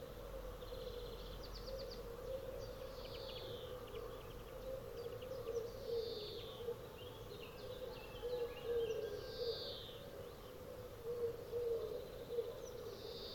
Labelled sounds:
European Greenfinch (Chloris chloris)
- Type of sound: song
- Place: Region Hannover (near Uetze), Niedersachsen, Germany
- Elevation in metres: 60
- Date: 2021-05-02 06:55
- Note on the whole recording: Olympus LS-P2 - recording not modified